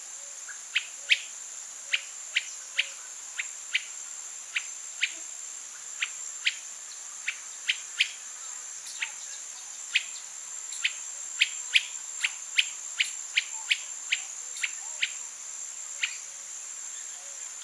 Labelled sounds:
Brown-crested Flycatcher (Myiarchus tyrannulus)
- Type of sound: call
- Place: Inajá, State of Paraná, Brazil
- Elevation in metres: 280
- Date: 2022-04-19 12:00